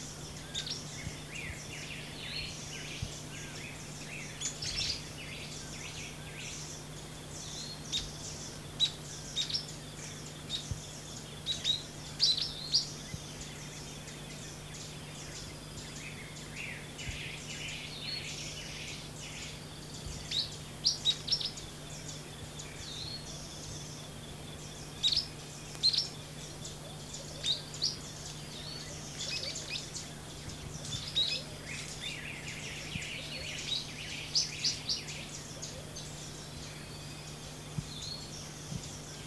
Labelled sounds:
'Fuscous Flycatcher sp.nov.' (Cnemotriccus sp)
- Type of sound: dawn song